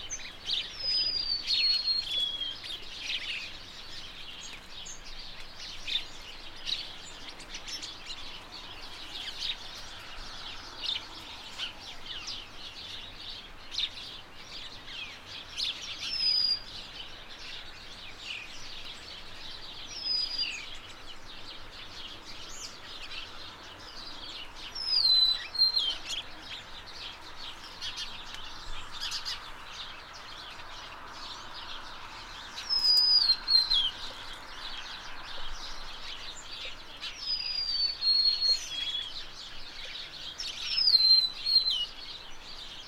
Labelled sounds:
Golden-crowned Sparrow (Zonotrichia atricapilla)
- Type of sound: Recorded on a Marantz PMD661 recorder using a Sennheiser ME66 microphone. playback-used:no